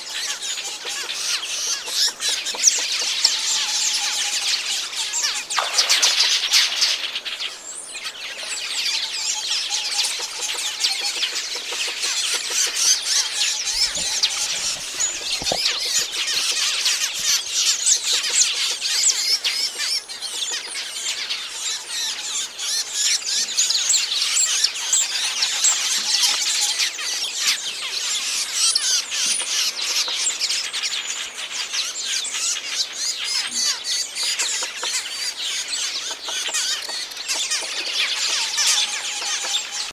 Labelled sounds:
Southern Brown-throated Weaver (Ploceus xanthopterus)